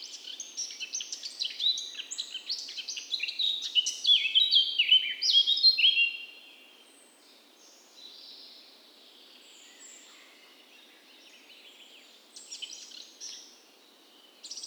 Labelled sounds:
Eurasian Blackcap (Sylvia atricapilla)